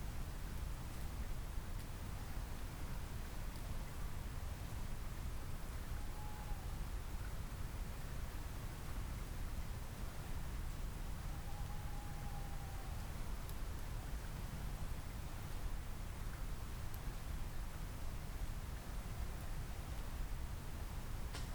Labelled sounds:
Tawny Owl (Strix aluco)
- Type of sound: song